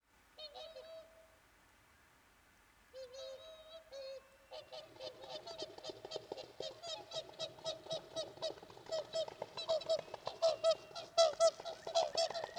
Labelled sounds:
Whooper Swan (Cygnus cygnus)
- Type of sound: flight call
- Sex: male
- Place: Kvaløyvågen, Tromsø, Troms og Finnmark, Norway
- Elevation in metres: 10
- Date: 2023-05-12 21:00